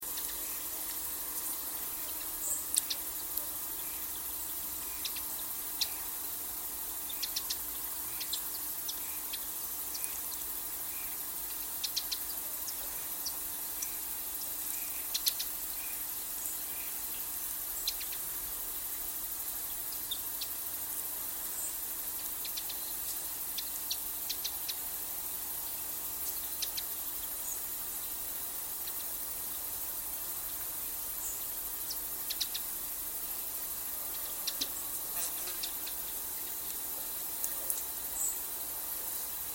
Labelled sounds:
Common Linnet (Linaria cannabina)
- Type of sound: call
- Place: Briteiros (Santo Estêvão), Guimarães, Braga, Portugal
- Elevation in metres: 130
- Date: 2022-07-13 20:09